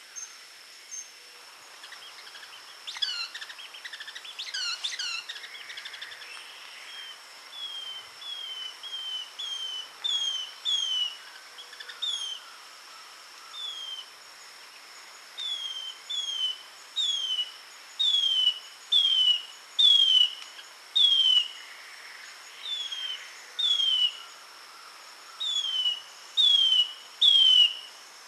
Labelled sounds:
Alagoas Antwren (Myrmotherula snowi)